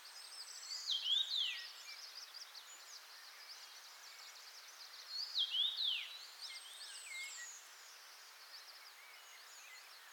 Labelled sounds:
Common Rosefinch (Carpodacus erythrinus)
- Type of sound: song